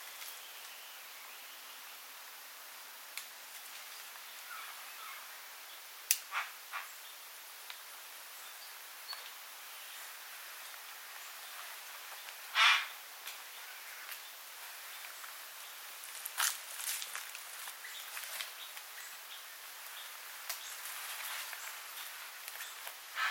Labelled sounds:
Crested Satinbird (Cnemophilus macgregorii)
- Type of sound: call